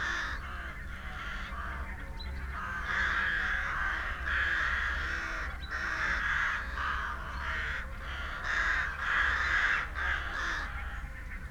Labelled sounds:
Rook (Corvus frugilegus)